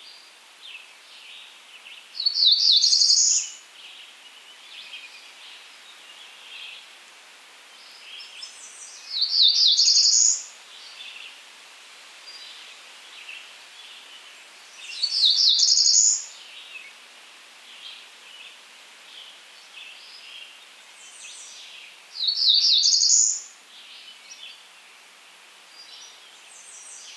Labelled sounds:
Cerulean Warbler (Setophaga cerulea)
- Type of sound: song